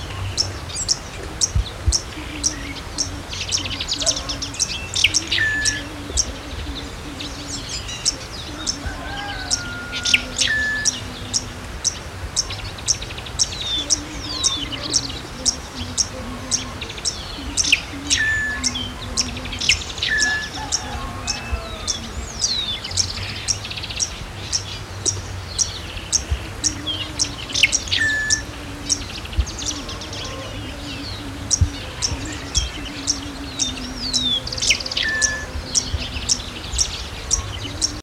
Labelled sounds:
Black-and-white Tanager (Conothraupis speculigera)
- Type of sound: song